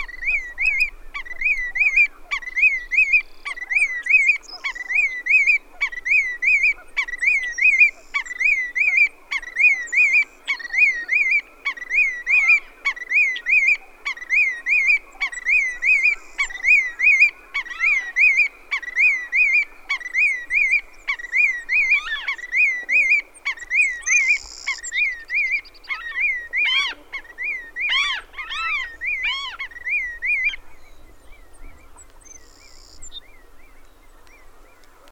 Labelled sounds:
Willet (Tringa semipalmata)
- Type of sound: flight display